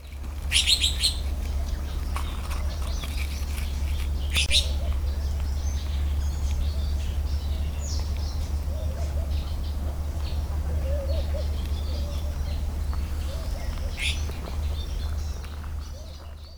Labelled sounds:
Yellow-billed Shrike (Corvinella corvina)
- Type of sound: call
- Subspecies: corvina
- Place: Forêt de Bängr-Weoogo, Ouagadougou, Burkina Faso
- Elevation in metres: 300
- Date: 2013-03-17 09:30